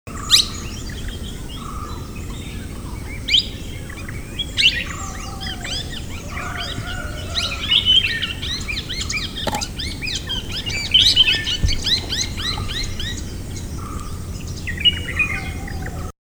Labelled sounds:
Plum-headed Parakeet (Psittacula cyanocephala)
- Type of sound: song
- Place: Molem National Park, Goa, India
- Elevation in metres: 100
- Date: 2015-03-07 08:30